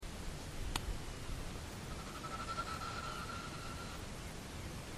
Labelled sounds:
South American Snipe (Gallinago paraguaiae)
- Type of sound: flight call
- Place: Banhado do Maçarico, Rio Grande, Rio Grande do Sul, Brazil
- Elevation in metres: 12
- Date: 2012-06-02 16:00
- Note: Aerial display in muddy sector at the margin of sawgrass marsh